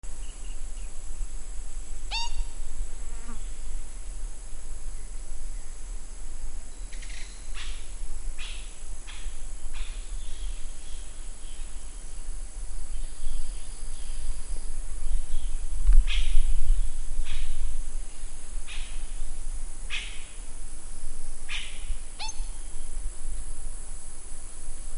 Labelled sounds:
Least Grebe (Tachybaptus dominicus)
- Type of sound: call
- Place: Yachana lodge entrance road 10km SW of Loreto, Napo Province, Ecuador
- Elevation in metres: 475
- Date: 2007-12-23 16:00
- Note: Single note at 2s and 22s. A pair seen well and vocalizing. Last record for Least Grebe in Ecuadorian Amazon was 1988 (BoE, Ridgely & Greenfield 2001)